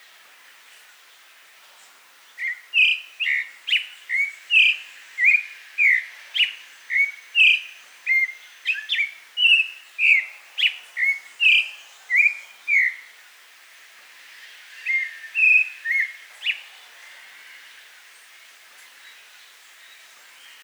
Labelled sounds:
Creamy-bellied Thrush (Turdus amaurochalinus)
- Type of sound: song